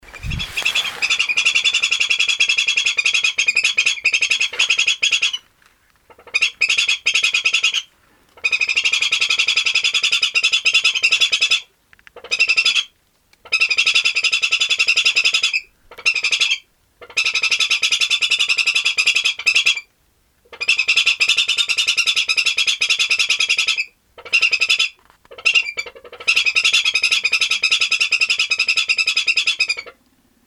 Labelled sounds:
Kerguelen Petrel (Aphrodroma brevirostris)
- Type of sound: calling in burrow
- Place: Gough Island, Tristan da Cunha archipelago, United Kingdom
- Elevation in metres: 500
- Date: 2016-02-28 21:30
- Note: One adult calling from a deep burrow system on Gough Island on 01.03.2016